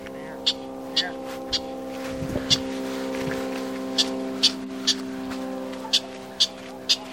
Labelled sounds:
Ridgway's Rail (Rallus obsoletus)
- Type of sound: call
- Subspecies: levipes
- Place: Tijuana Slough NWR, Imperial Beach, San Diego County, California, United States
- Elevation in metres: 0
- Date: 2015-11-28 09:00
- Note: Recorded with Canon EOS Rebel T3i- built-in mic, ampilified and noise-removed with Audacity. Habitat: Coastal marsh, tide rising in on short marsh vegetation. Behavior: Calling incessently as another Ridgway's looked on nearby. Conditions: Sunny, mild mid-morning